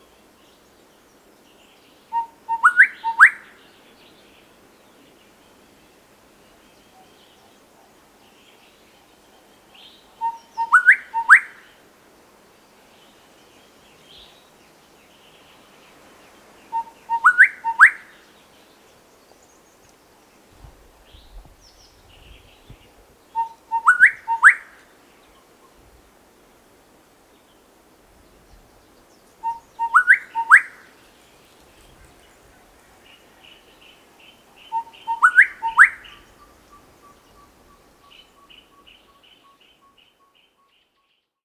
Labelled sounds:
Gorgeous Bushshrike (Telophorus viridis)
- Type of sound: song